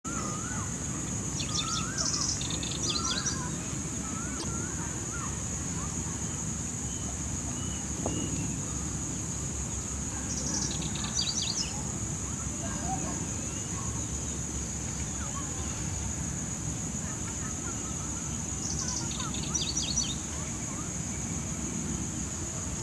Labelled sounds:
Pallas's Grasshopper Warbler (Helopsaltes certhiola)
- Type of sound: song
- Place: Tambon Sai Ma, Amphoe Mueang Nonthaburi, Chang Wat Nonthaburi, Thailand
- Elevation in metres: 10
- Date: 2018-01-20 18:00
- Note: Singing from tall grasses near river